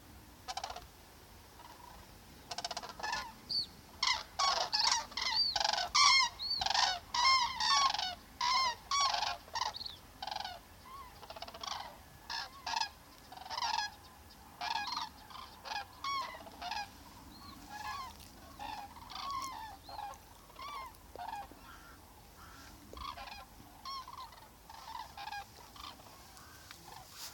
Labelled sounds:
Common Crane (Grus grus)
- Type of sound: flight call
- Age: adult, juvenile
- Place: Tiszacsege, Balmazújváros District, Hajdú-Bihar, Hungary
- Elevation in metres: 90
- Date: 2020-10-10 18:17
- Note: A small flock of 15-20 cranes (adults and juveniles) flying together from the feeding grounds to their night rest lake. Just about 10 meters over my head. The birds make a few weeks rest in Hungary before continuing their migration to south. The high pitch 'feep' sounds are the juveniles. Recorded with a simple Sony XZ1 mobile phone in hand without external microphone. No editing just cut out from a little longer recording to eliminate initial noise